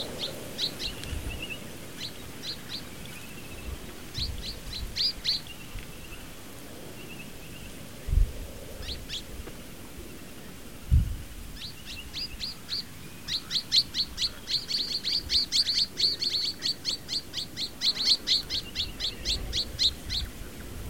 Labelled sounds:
Levaillant's Cisticola (Cisticola tinniens)
- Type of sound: alarm call
- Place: Grahamstown (near Alicedale), Western District, Eastern Cape, South Africa
- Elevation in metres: 340
- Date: 2015-03-07 10:00
- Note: Birds seen calling in tall reeds near the edge of a dam